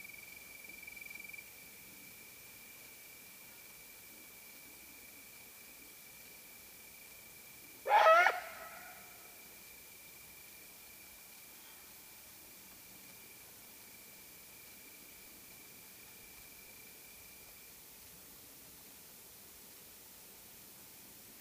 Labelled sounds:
Great Horned Owl (Bubo virginianus)